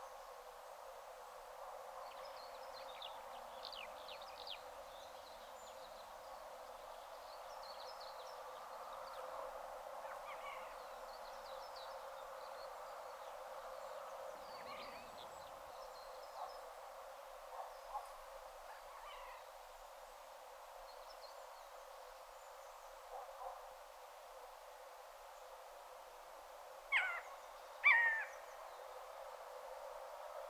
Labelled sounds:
Eurasian Jay (Garrulus glandarius)